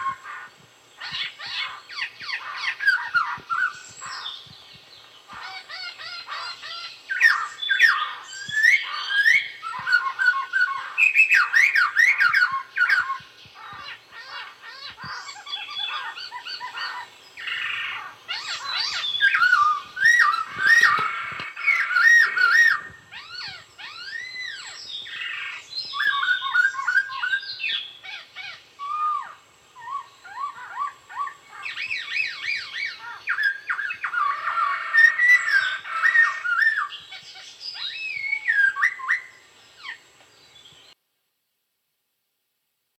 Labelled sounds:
Chestnut-backed Laughingthrush (Pterorhinus nuchalis)
- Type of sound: song
- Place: Digboi, Assam, India